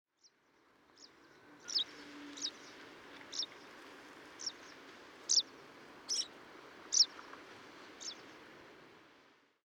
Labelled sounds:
Berthelot's Pipit (Anthus berthelotii)
- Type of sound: call
- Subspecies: berthelotii
- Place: Las Galletas, Tenerife, Canarias, Spain
- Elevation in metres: 20
- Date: 2016-12-30 08:21
- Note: Very windy